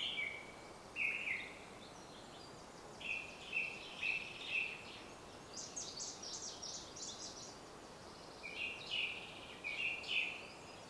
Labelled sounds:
Song Thrush (Turdus philomelos)
- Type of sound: song